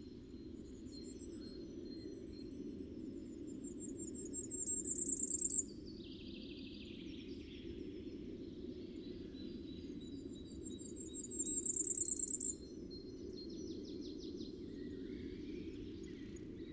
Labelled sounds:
Common Firecrest (Regulus ignicapilla)
- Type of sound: song